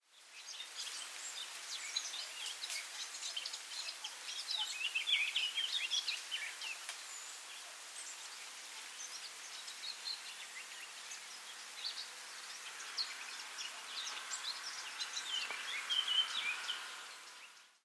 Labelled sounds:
Eurasian Blackcap (Sylvia atricapilla)
- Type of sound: song
- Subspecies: heineken
- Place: São Vicente, Madeira, Madeira, Portugal
- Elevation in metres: 320
- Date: 2016-09-23 11:05